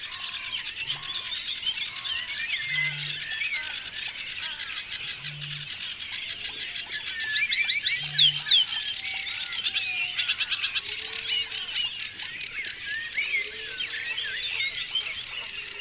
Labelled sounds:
Sedge Warbler (Acrocephalus schoenobaenus)